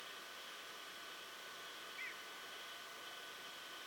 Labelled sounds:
Little Bittern (Ixobrychus minutus)
- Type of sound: nocturnal flight call
- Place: Plaça Vila VNG - Catalunya, Spain
- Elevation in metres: 20
- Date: 2021-05-07 03:12
- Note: NocMig in the catalan coast